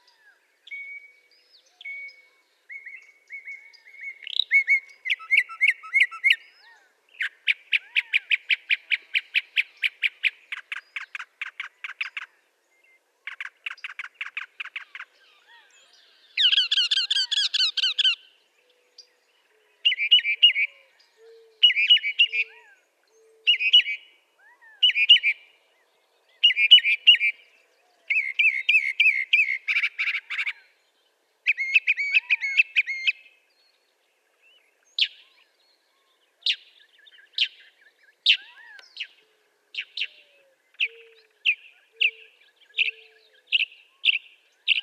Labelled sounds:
Northern Mockingbird (Mimus polyglottos)
- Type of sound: song